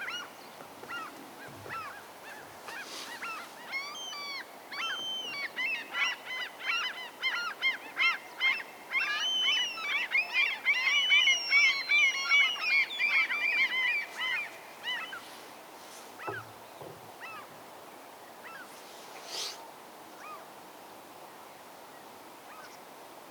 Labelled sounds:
Common Gull (Larus canus)
- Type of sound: call